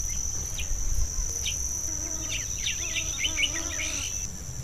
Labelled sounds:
Blue-grey Saltator (Saltator coerulescens)
- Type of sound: song
- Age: adult
- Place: Aruanã - GO (near Aruanã), Aruanã, Goiás, Brazil
- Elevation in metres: 260
- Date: 2024-03-22 8:57
- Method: in the hand